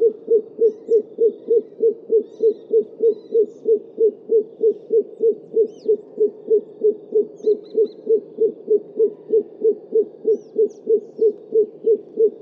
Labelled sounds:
Speckled Pigeon (Columba guinea)
- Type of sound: song